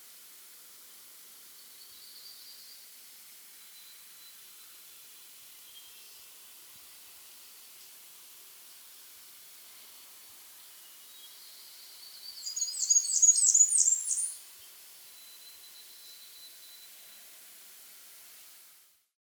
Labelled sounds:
Blackburnian Warbler (Setophaga fusca)
- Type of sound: song